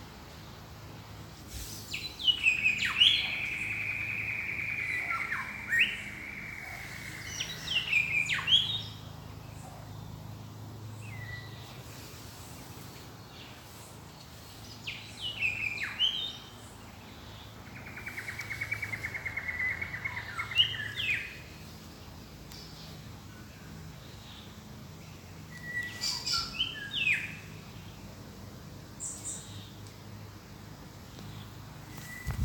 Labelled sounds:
Grey Shrikethrush (Colluricincla harmonica)
- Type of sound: song